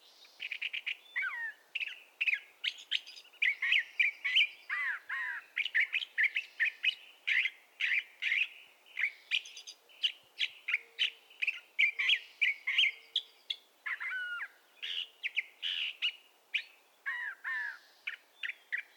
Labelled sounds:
California Thrasher (Toxostoma redivivum)
- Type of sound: song